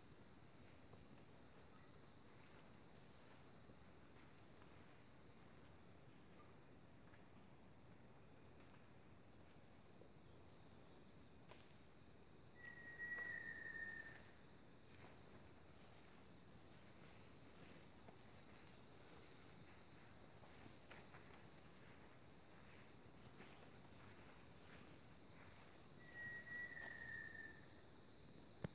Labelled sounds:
Little Tinamou (Crypturellus soui)
- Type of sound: song